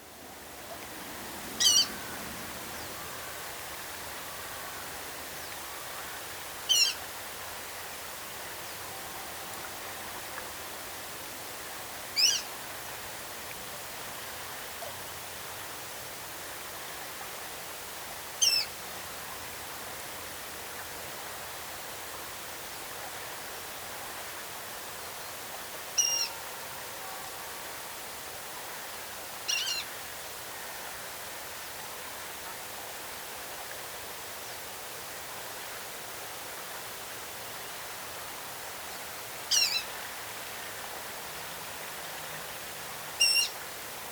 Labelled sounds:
Water Rail (Rallus aquaticus)
- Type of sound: call
- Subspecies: aquaticus
- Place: Les Baraques, Challex, Ain, France
- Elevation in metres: 360
- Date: 2013-12-21 14:30
- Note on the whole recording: One bird calling continuously nearby; a 2nd bird calling in the distance towards end of recording